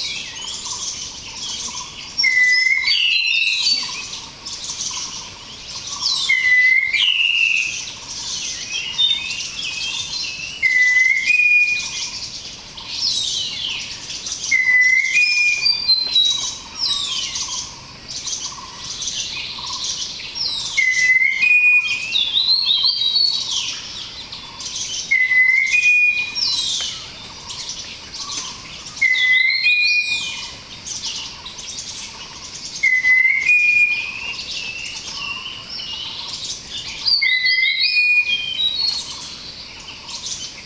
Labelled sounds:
Marbled Wren-Babbler (Turdinus marmoratus)
- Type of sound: song